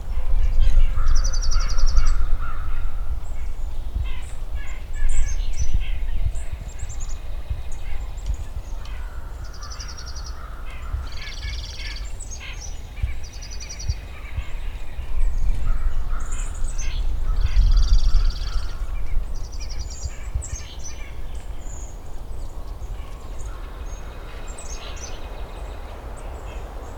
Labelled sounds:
Dark-eyed Junco (Junco hyemalis)
- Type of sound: song
- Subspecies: hyemalis
- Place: Michigan, Seven Ponds Nature Center, United States
- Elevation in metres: 250
- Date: 2008-03-17